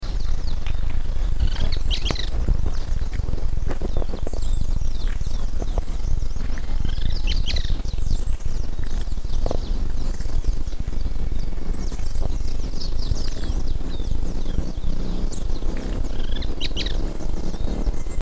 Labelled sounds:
Chinchipe Spinetail (Synallaxis chinchipensis)
- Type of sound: song
- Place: 5km north of Jaén, Cajamarca, Peru
- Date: 2005-03-17 17:50